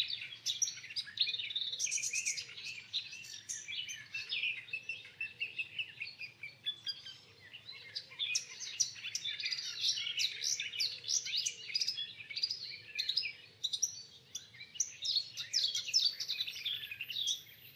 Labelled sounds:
Marsh Warbler (Acrocephalus palustris)
- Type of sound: song